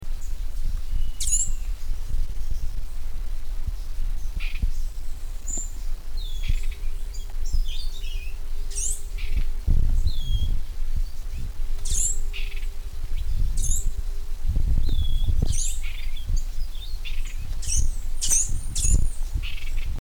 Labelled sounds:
Swallow Tanager (Tersina viridis)
- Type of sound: call
- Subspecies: occidentalis
- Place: Mindo, Pichincha, Ecuador
- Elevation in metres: 1300
- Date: 2005-11-25 7:15